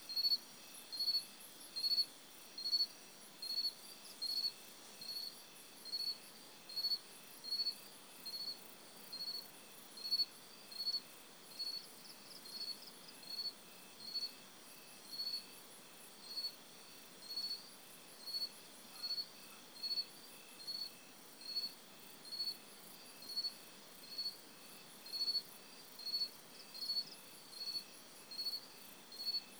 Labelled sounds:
Xenogryllus transversus
- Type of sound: calling song